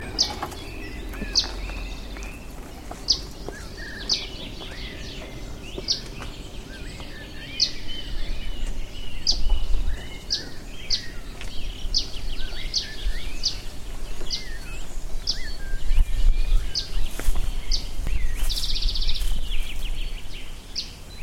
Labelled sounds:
Eastern Bonelli's Warbler (Phylloscopus orientalis)
- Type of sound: call, song
- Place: Burgas, Burgas, Burgas, Bulgaria
- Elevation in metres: 10
- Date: 2014-05-27 10:00